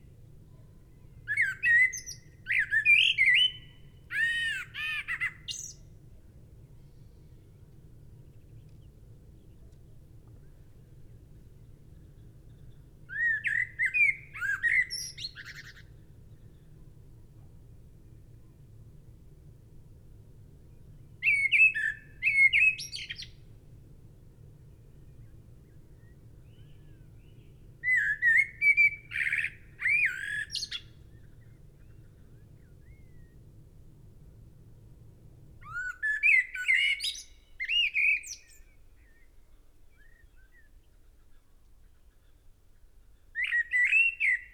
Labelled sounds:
Common Blackbird (Turdus merula)
- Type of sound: song